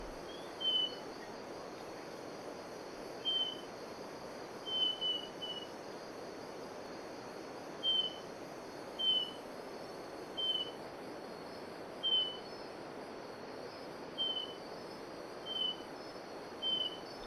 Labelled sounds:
Blue-naped Chlorophonia (Chlorophonia cyanea)
- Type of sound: call
- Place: Miguelito Pipeline Rd., Cochabamba dept., Bolivia
- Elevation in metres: 1250
- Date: 2021-04-01 17:35